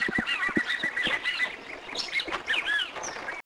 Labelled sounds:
Great Black Hawk (Buteogallus urubitinga)
- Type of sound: song
- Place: Llanos - Hato El Cedral, Venezuela
- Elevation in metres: 50